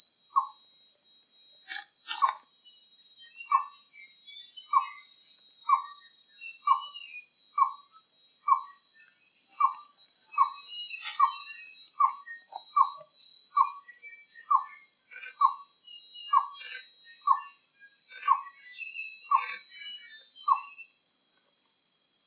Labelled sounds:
Green Barbet (Stactolaema olivacea)
- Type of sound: call
- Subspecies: woodwardi
- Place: Eshowe (near Amanzamnyama), (South) Uthungulu DC, KwaZulu-Natal, South Africa
- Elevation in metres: 220
- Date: 2015-11-07 08:45